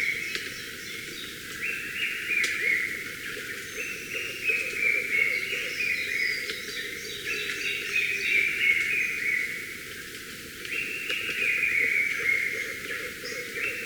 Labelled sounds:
Barred Long-tailed Cuckoo (Cercococcyx montanus)
- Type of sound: song